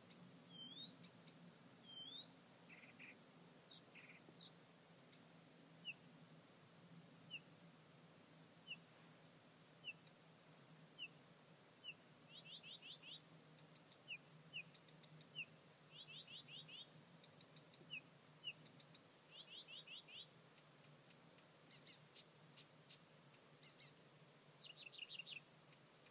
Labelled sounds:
Blyth's Reed Warbler (Acrocephalus dumetorum)
- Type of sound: song